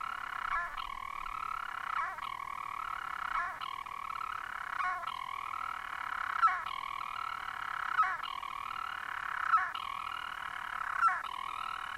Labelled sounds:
European Storm Petrel (Hydrobates pelagicus)
- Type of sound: song